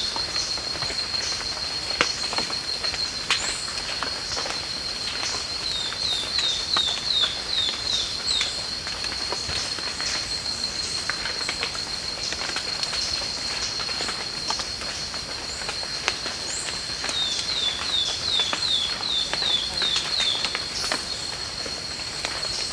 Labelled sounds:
Plain-winged Antwren (Myrmotherula behni)